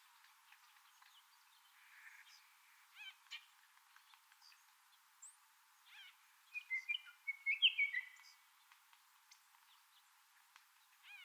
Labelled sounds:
Scott's Oriole (Icterus parisorum)